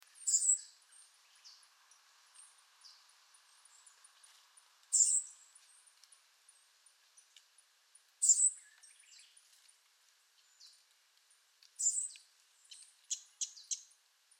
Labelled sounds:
Golden-browed Warbler (Basileuterus belli)
- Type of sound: call
- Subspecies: bateli
- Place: Reserva de la Chara Pinta (Tufted Jay Preserve), Sinaloa, Mexico
- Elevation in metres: 2100
- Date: 2019-04-20 16:10